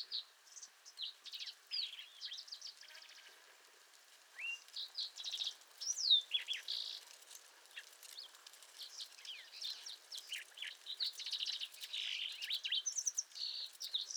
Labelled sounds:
Green-tailed Towhee (Pipilo chlorurus)